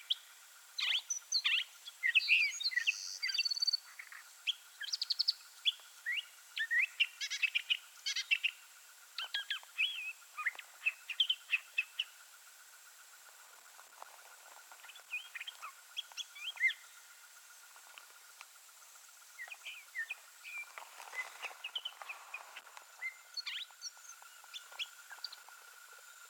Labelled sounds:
Crissal Thrasher (Toxostoma crissale)
- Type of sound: song